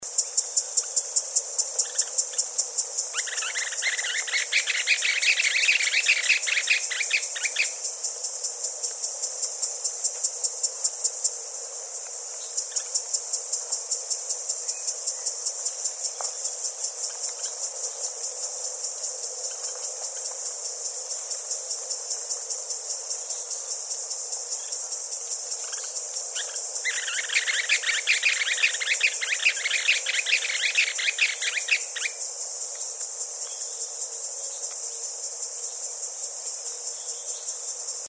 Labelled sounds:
Yellow Tyrannulet (Capsiempis flaveola)
- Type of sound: duet, song
- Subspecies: flaveola
- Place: Highway 101 SW de Cataratas de Iguazu, PN Iguazu, Missiones, Argentina
- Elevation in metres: 220
- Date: 2011-02-18 08:35
- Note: Response to playback from a pair. In bamboo and second growth along road 4-6m up